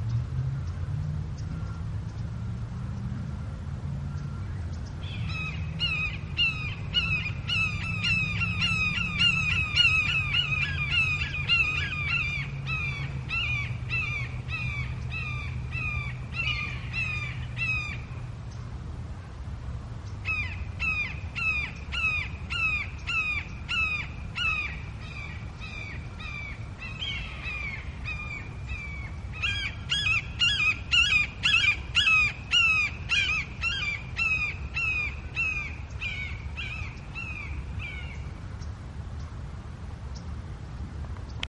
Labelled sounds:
Red-shouldered Hawk (Buteo lineatus)
- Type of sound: alarm call